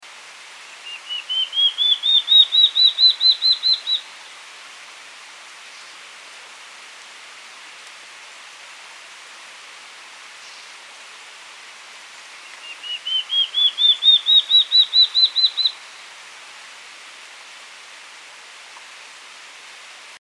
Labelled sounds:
Crescent-faced Antpitta (Grallaricula lineifrons)
- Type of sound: song
- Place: Cerro Acanama, Loja, Ecuador
- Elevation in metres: 3300
- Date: 2018-04-05